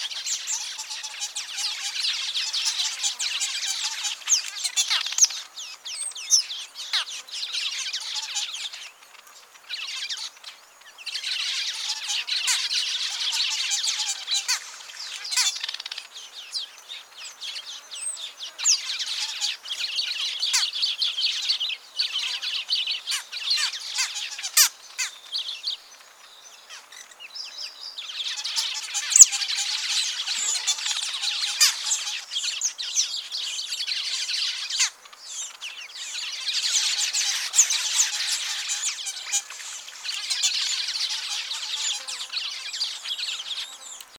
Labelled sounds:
Southern Brown-throated Weaver (Ploceus xanthopterus)
- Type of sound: call